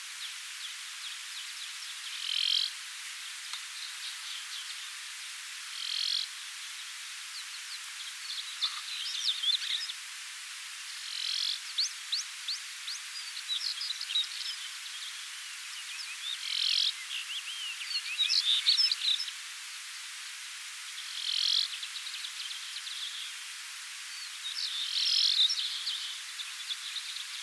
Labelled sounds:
Wailing Cisticola (Cisticola lais)
- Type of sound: call
- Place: Barkly East, Drakensberg District, Eastern Cape, South Africa
- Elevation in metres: 2100
- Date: 2016-10-23 07:30